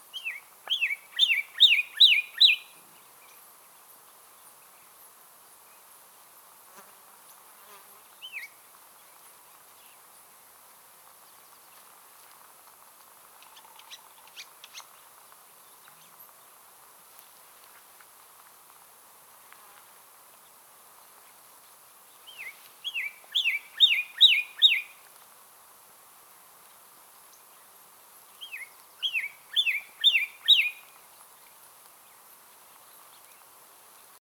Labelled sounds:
Northern Cardinal (Cardinalis cardinalis)
- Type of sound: song